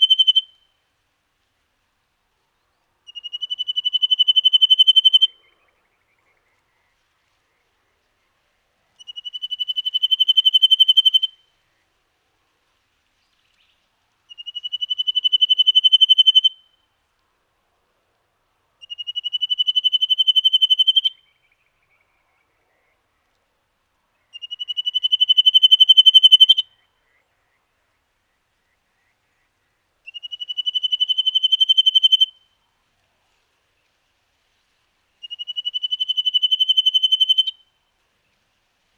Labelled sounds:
Chestnut Quail-thrush (Cinclosoma castanotum)
- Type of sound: song